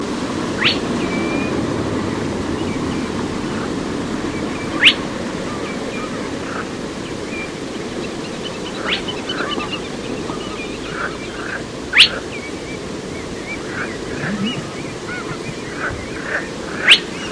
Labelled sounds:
Spotted Crake (Porzana porzana)
- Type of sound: call
- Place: 't Eibernest - Texel (De Cocksdorp) Vakantiehuisjes en bungalows (near De Cocksdorp), Texel, Noord-Holland, Netherlands
- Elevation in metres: 0
- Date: 2018-05-12 21:00